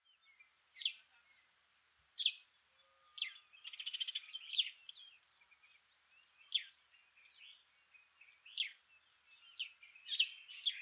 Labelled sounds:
Northern Grey-headed Sparrow (Passer griseus)
- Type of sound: call
- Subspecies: griseus
- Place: Toubab Dialaw, Thiès, Senegal
- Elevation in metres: 15
- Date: 2016-04-15 07:30